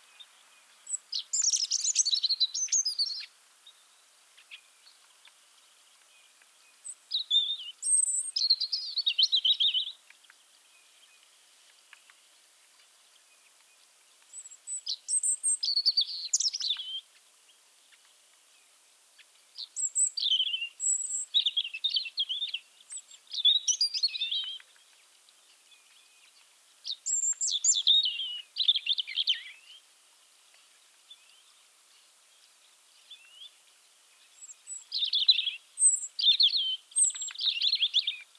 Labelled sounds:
European Robin (Erithacus rubecula)
- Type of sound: song